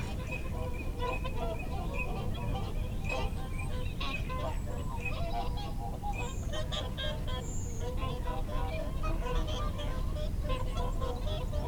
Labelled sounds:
Whooper Swan (Cygnus cygnus)